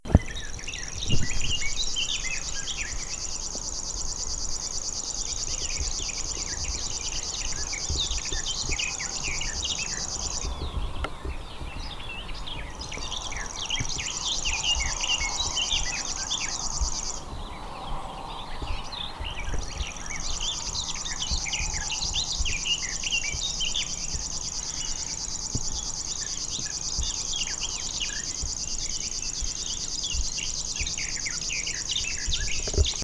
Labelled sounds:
River Warbler (Locustella fluviatilis)
- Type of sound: song
- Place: Uppsala, Uppsala län, Sweden
- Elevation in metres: 10
- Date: 2020-06-13 04:00